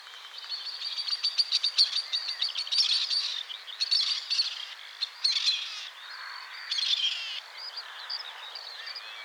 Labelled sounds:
Grey Partridge (Perdix perdix)
- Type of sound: flight call
- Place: Villepreux, Yvelines, Île-de-France, France
- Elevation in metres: 80
- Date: 2020-04-07 07:00